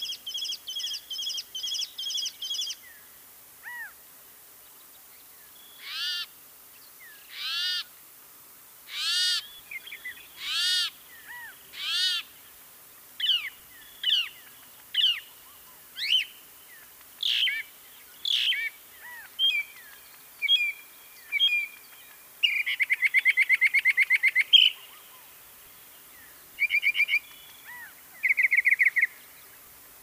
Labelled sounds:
Northern Mockingbird (Mimus polyglottos)